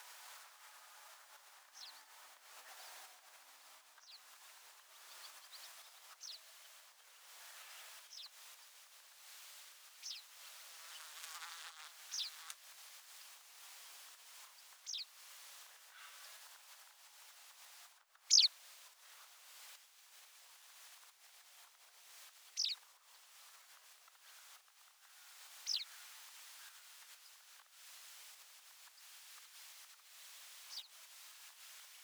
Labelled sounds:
Tawny Pipit (Anthus campestris)
- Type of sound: flight call
- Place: Arrondissement de Dijon (near Busserotte-et-Montenaille), Côte-d'Or, Bourgogne-Franche-Comté, France
- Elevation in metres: 480
- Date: 2023-08-21 07:00